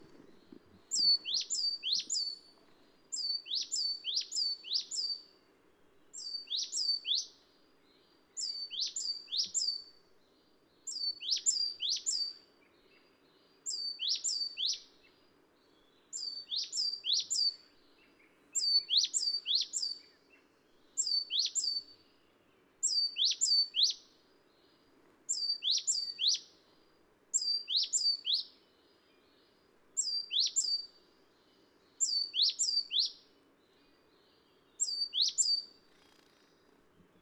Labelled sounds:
Yellow-bellied Tit (Pardaliparus venustulus)
- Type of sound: song
- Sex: male
- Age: adult
- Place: Wu Ling Shan, Cheng De Shi, Hebei Province, China
- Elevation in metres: 700
- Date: 2010-06-09 18:30